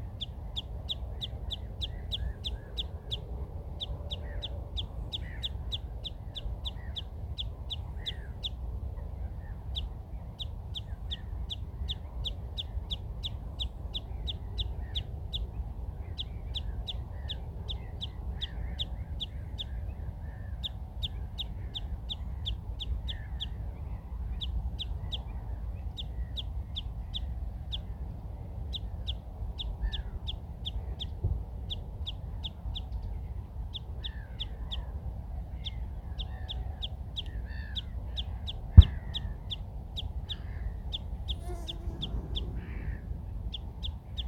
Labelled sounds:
Wood Sandpiper (Tringa glareola)
- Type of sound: alarm call